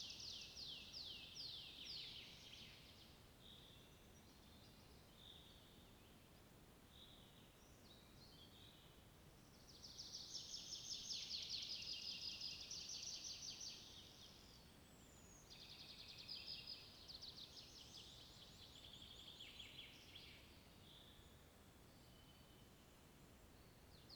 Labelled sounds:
Tree Pipit (Anthus trivialis)
- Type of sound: song